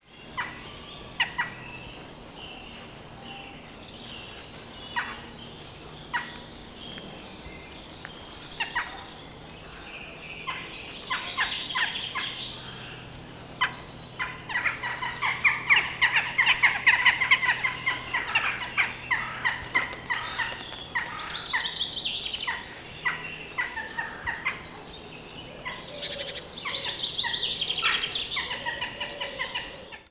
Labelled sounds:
Western Jackdaw (Coloeus monedula)
- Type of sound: call
- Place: Great Britain (near Sully), Vale of Glamorgan, Wales, United Kingdom
- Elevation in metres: 10
- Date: 2021-03-31 09:45
- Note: A small group of Jackdaws flitting around high up in mature woodland trees